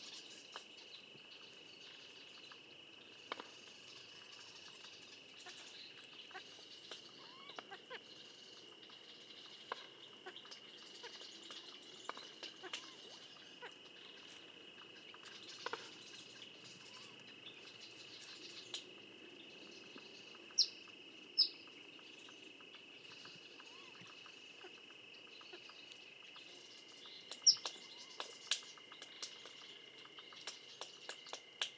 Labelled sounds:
Pied-billed Grebe (Podilymbus podiceps)